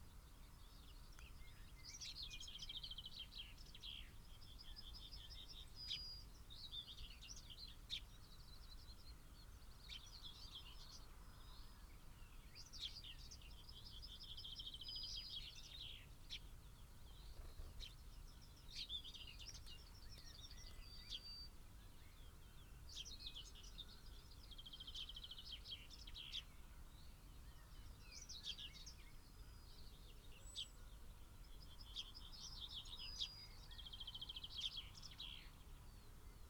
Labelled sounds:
Common Whitethroat (Curruca communis)
- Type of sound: song